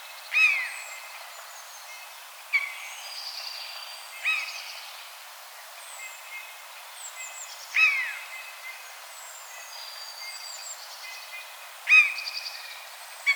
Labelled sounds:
Northern Goshawk (Accipiter gentilis)